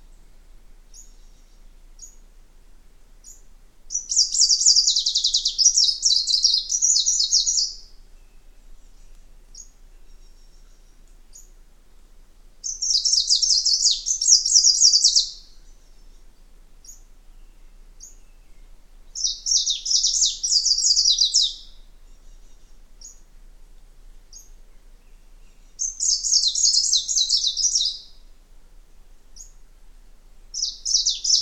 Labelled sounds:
Greenish Warbler (Phylloscopus trochiloides)
- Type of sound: song